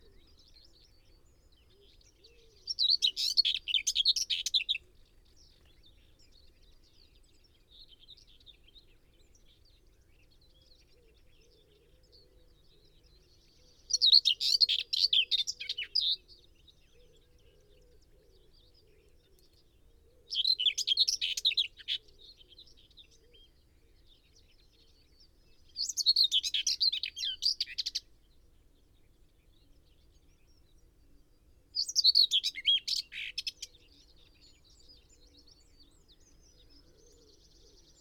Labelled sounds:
Common Whitethroat (Curruca communis)
- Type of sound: song
- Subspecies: communis
- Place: Ryedale District, (near Helperthorpe), North Yorkshire, England, United Kingdom
- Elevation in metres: 80
- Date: 2019-07-15 05:31